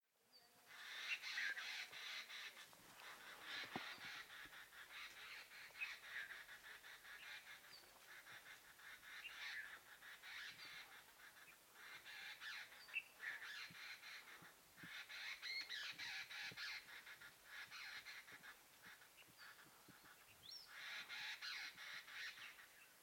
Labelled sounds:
Jungle Babbler (Argya striata)
- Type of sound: call
- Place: Sirohi, Rajasthan, India
- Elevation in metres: 1200
- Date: 2020-02-10 17:00
- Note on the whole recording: Small group on ground. High pass filter at 1000Hz / 6db applied